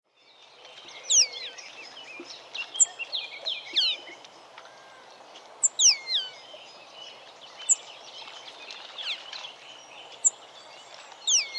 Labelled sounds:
Common Linnet (Linaria cannabina)
- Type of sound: call
- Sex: female
- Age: adult
- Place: Enseada de Espiñeiro, Arousa, Pontevedra, Galicia, Spain
- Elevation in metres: 0
- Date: 2022-06-18 21:00
- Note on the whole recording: A female gives a sucession of descending whistling notes on the top of a gorse